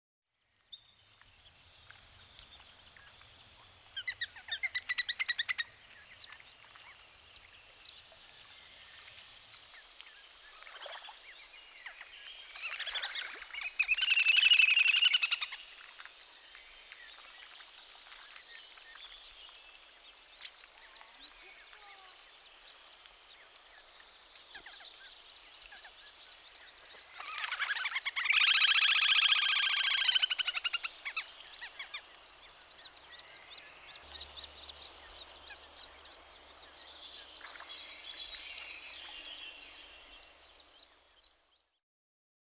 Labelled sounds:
Little Grebe (Tachybaptus ruficollis)
- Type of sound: song
- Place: Voulaines-les-Templiers, Côte-d'Or, Burgandy, France
- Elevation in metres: 280
- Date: 1993-05-31 09:00